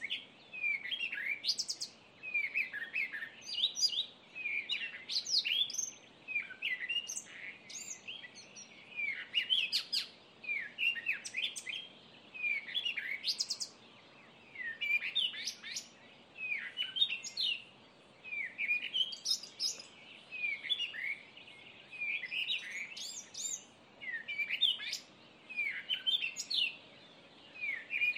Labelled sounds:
Cape Robin-Chat (Cossypha caffra)
- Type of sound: song